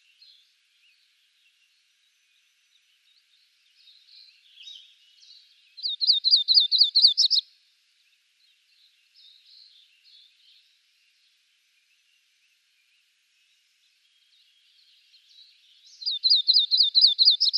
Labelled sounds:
Audubon's Warbler (Setophaga auduboni)
- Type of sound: song